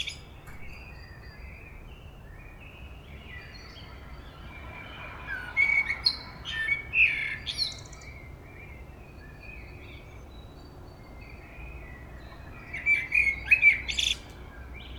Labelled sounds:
Common Blackbird (Turdus merula)
- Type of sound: song